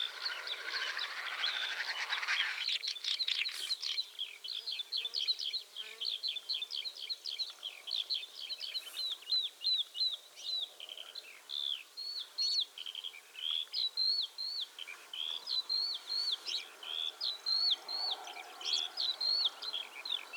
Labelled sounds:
Swinhoe's Snipe (Gallinago megala)
- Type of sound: song